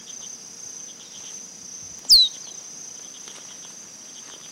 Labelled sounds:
Ruddy-breasted Seedeater (Sporophila minuta)
- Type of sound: call
- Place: Gran Sabana northern side, Bolivar, Venezuela
- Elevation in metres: 1100
- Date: 2002-07-26 17:30
- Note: ID certainty 100%. (Archiv. tape 153 side B track 40 seq. A)